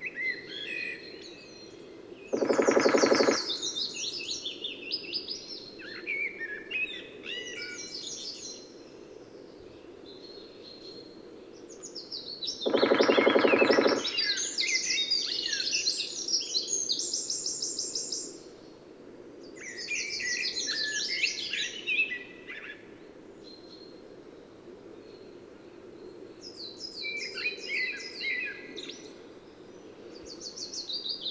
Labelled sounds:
Eurasian Three-toed Woodpecker (Picoides tridactylus)
- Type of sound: drumming